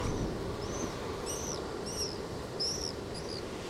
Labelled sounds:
Common Swift (Apus apus)
- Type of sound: flight call
- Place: La Chapelle-des-Marais, Loire-Atlantique, Pays de la Loire, France
- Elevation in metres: 0
- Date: 2021-05-14 14:30